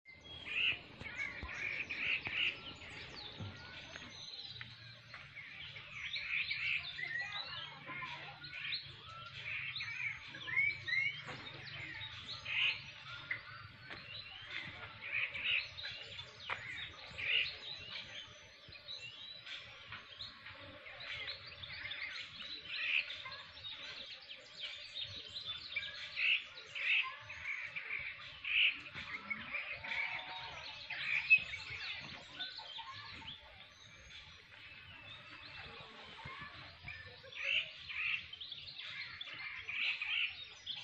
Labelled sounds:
Hildebrandt's Starling (Lamprotornis hildebrandti)
- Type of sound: song
- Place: Mandegee farm, oloitoktok, Kenya
- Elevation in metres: 1500
- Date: 2020-12-07 8:52